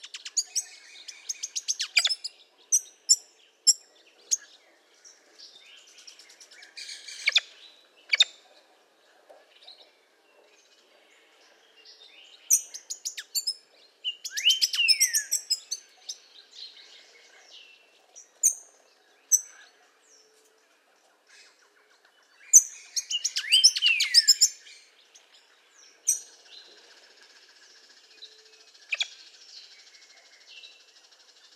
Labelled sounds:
Cinnamon-bellied Saltator (Saltator grandis)